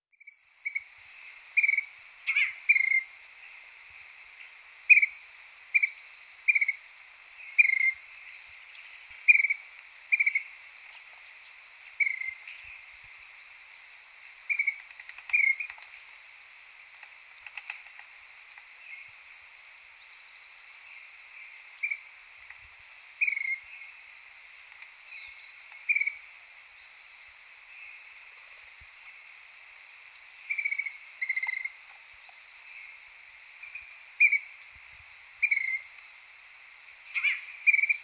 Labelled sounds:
Tumbes Tyrant (Tumbezia salvini)
- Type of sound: call
- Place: El Limon, Lambayeque, Peru
- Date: 2007-12-25 07:00
- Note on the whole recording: ID certainty 100%. (Archiv. tape 521 side A track 104 seq. A)